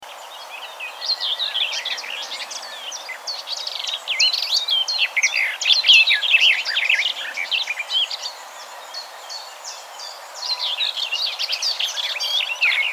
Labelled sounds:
Common Whitethroat (Curruca communis)
- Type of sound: song
- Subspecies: communis
- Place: RSPB Pulborough Brooks (near Wiggonholt), West Sussex, England, United Kingdom
- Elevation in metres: 10
- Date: 2016-06-14 08:06